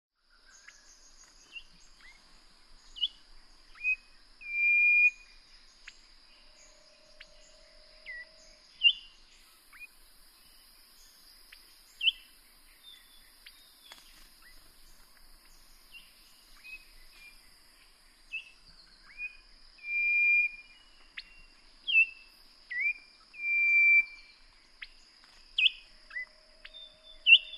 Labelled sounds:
Pale-breasted Illadopsis (Illadopsis rufipennis)